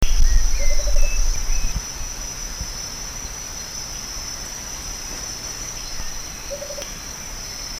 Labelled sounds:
Rufous-capped Motmot (Baryphthengus ruficapillus)
- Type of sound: song
- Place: RPPN Prima Luna, Nova Trento, Santa Catarina, Brazil
- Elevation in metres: 380
- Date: 2010-01-20 06:00